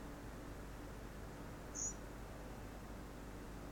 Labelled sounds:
European Pied Flycatcher (Ficedula hypoleuca)
- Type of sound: nocturnal flight call
- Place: Moeskroen, Henegouwen, Waals Gewest, Belgium
- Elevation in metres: 40
- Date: 2020-09-16 03:30